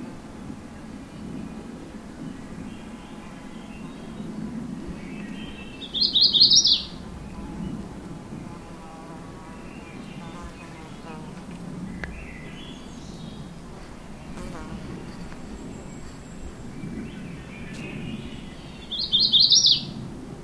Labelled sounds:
Magnolia Warbler (Setophaga magnolia)
- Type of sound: song